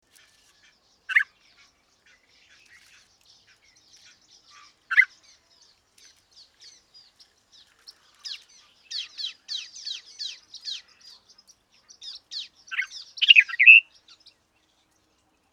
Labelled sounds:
Lesser Swamp Warbler (Acrocephalus gracilirostris)
- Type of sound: call, song
- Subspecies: parvus
- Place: Lake Awassa, Ethiopia
- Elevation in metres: 1700
- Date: 2015-01-09 14:20
- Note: calls and a little bit of song from a bird low in a brushy marsh just off the edge of the lake, in response to pishing